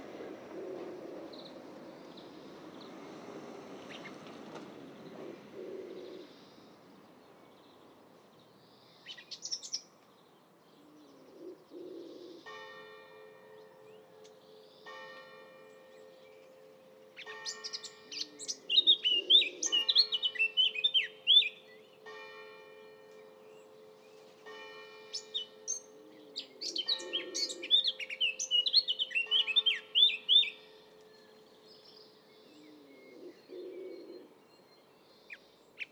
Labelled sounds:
Eurasian Blackcap (Sylvia atricapilla)
- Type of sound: song